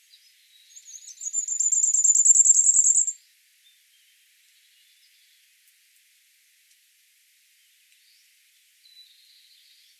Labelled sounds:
Common Firecrest (Regulus ignicapilla)
- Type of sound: song
- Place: Domus De Maria, Provincia di Cagliari, Sardegna, Italy
- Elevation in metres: 340
- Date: 2017-05-09 09:00